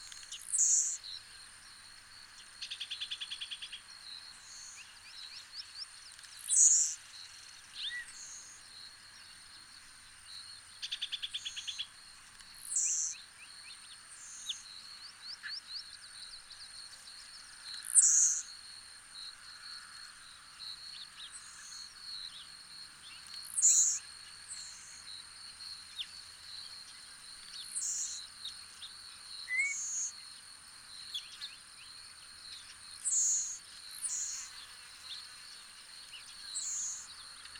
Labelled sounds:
Blue-black Grassquit (Volatinia jacarina)
- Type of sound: song
- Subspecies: splendens
- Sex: female
- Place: Privanzas Los Mochis Ahome, Sinaloa, Mexico
- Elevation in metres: 10
- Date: 2019-07-31 07:30